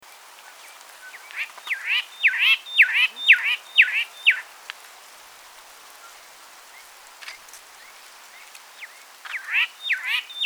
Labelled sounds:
Gilbert's Whistler (Pachycephala inornata)
- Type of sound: song
- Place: Gluepot nr Taylorville Station, South Australia, Australia
- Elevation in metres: 70
- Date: 2015-10-22 12:15